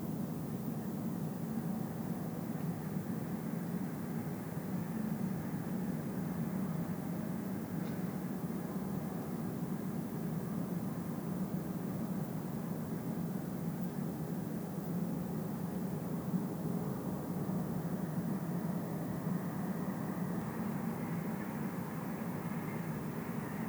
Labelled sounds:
Barnacle Goose (Branta leucopsis)
- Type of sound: flight call
- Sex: female, male
- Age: adult, juvenile, nestling
- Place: Ida Gerhard, Netherlands
- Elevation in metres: 10
- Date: 2023-09-09 05:55
- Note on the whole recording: Huge Flock